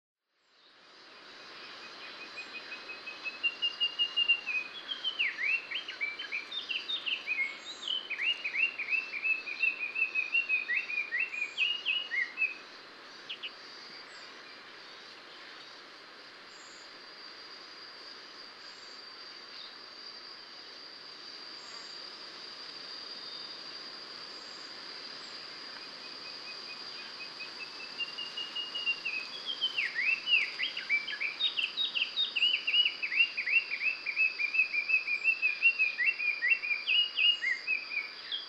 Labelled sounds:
Miombo Scrub Robin (Cercotrichas barbata)
- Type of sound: song
- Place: Kalwelwa area, Mwinilunga, North-Western province, Zambia
- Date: 2019-09-20 11:30